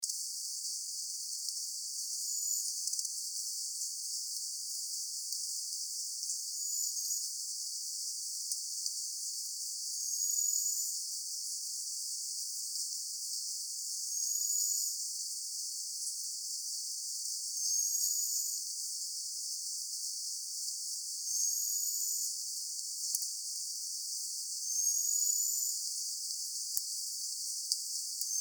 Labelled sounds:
Black-streaked Puffbird (Malacoptila fulvogularis)
- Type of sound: song
- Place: Pendiente de la Malacoptila - Florencia, Caqueta, Colombia
- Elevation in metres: 1600
- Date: 2021-10-22 16:30